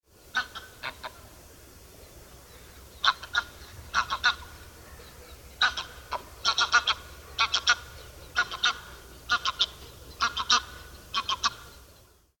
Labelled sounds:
Greylag Goose (Anser anser)
- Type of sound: call
- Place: Nyköping Municipality, Södermanlands län, Sweden
- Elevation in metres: 10
- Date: 2021-03-14 07:18